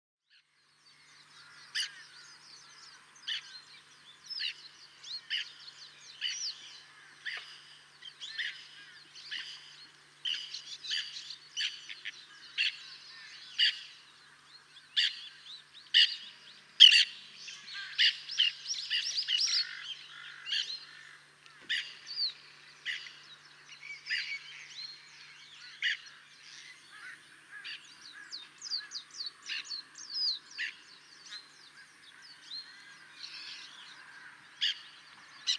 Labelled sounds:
Black-naped Tern (Sterna sumatrana)
- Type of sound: call
- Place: Ishigaki-jima, south-west coast, Japan
- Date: 2015-05-26 9:30